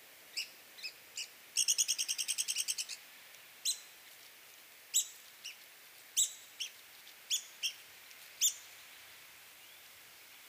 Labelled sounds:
Red-cockaded Woodpecker (Leuconotopicus borealis)